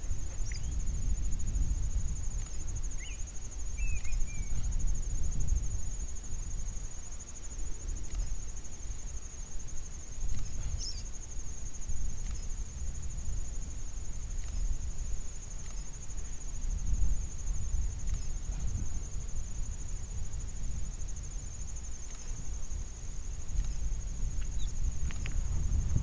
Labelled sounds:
Ibera Seedeater (Sporophila digiacomoi)